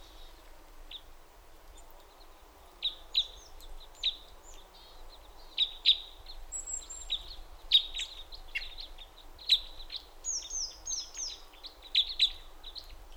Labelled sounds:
Red Crossbill (Loxia curvirostra)